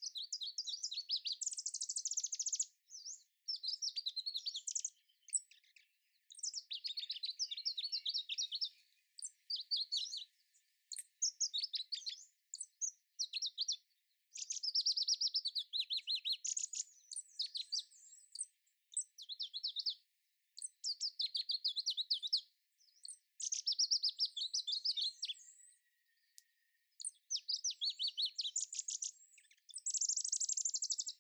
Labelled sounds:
Pallas's Leaf Warbler (Phylloscopus proregulus)
- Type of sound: song